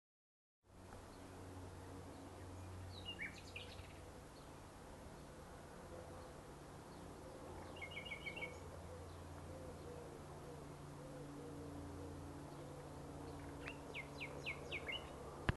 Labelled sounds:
Common Nightingale (Luscinia megarhynchos)
- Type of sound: song
- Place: Penina, Portimão, Faro, Portugal
- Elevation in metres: 0
- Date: 2017-04-11 16:35